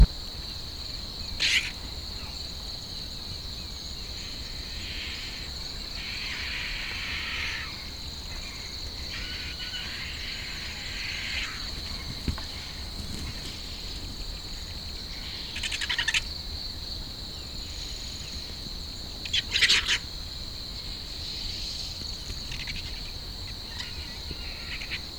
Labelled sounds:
White-rumped Vulture (Gyps bengalensis)
- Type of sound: call
- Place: Veal Krous, Cambodia
- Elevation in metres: 110
- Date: 2016-12-27 06:30
- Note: Calls of feeding birds. Also Sarcogyps calvus together in feeding